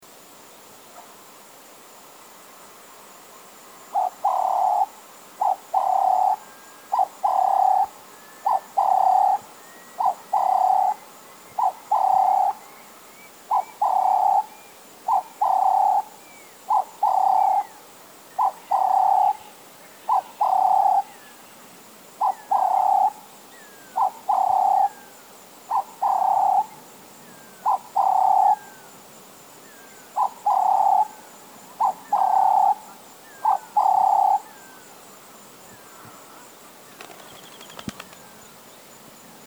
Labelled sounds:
Ring-necked Dove (Streptopelia capicola)
- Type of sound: song, wing noise
- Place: Mjejane Private Game Reserve, Hectorspruit, Mpumalanga, South Africa
- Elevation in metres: 220
- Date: 2017-07-06 18:00
- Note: Singing from a tall tree in mixed woodlands late in the day (Pearl-spotted Owlet in the background). Flies off with audible wing flapping at the end of the clip